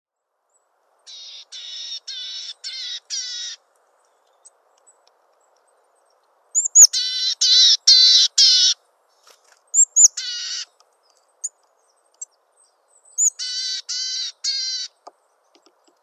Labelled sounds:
Willow Tit (Poecile montanus)
- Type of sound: call
- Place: Saunja, Noarootsi Parish, Lääne maakond, Estonia
- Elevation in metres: 0
- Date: 2017-01-26 11:59
- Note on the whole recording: Foraging on and around nest White-tailed eagle. Recorded from webcam White-tailed eagle (Merikotkas), Saunja bay, Lääne County, Estonia